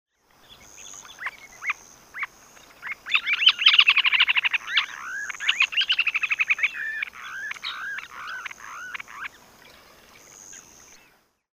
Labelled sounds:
Semipalmated Plover (Charadrius semipalmatus)
- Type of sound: call
- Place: Merritt Island NWR, Pumphouse Road, Brevard County, Florida, United States
- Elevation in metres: 0
- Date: 2018-05-10 07:31